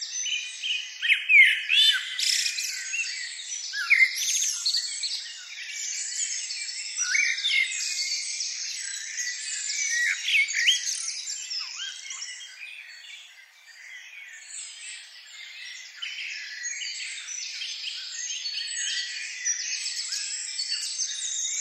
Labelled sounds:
Common Blackbird (Turdus merula)
- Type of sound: song